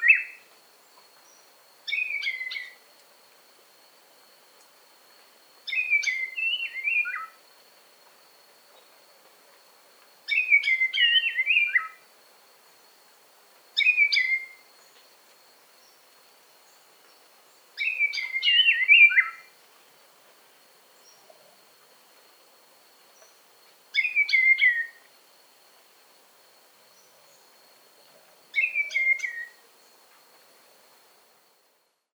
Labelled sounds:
Sooty-headed Wren (Pheugopedius spadix)
- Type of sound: song